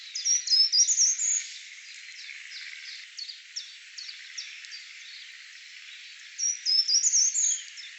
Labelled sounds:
Short-toed Treecreeper (Certhia brachydactyla)
- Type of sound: song
- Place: Westbroek, De Bilt, Utrecht, Netherlands
- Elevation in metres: 0
- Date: 2015-04-08 15:00